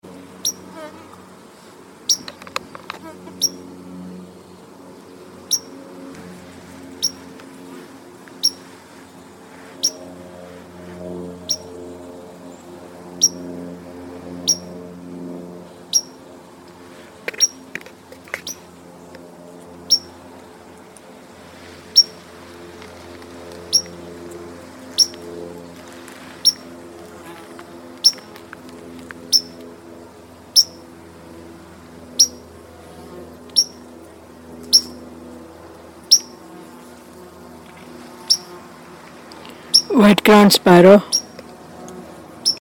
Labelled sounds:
White-crowned Sparrow (Zonotrichia leucophrys)
- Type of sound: call
- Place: Sequim, Clallam County, Washington, United States
- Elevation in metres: 30
- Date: 2018-06-04 10:30